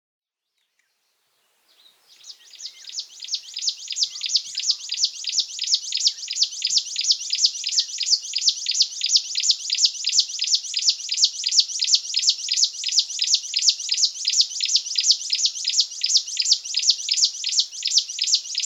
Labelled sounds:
Chinese Leaf Warbler (Phylloscopus yunnanensis)
- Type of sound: song
- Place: Laoyugou, Beijing, Beijing Shi, China
- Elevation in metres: 1200
- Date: 2020-05-29 10:00